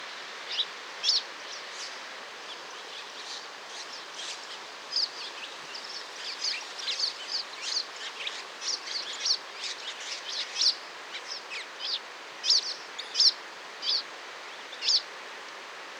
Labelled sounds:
Rock Sparrow (Petronia petronia)
- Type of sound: flight call
- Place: Chandmani, Khovd, Mongolia
- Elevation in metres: 3400
- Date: 2022-10-02 07:30